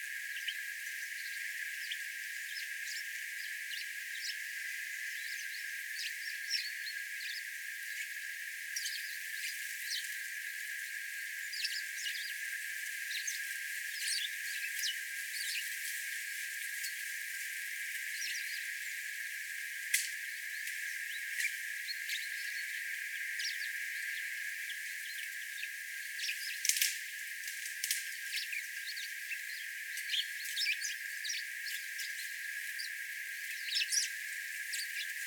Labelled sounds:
Eurasian Tree Sparrow (Passer montanus)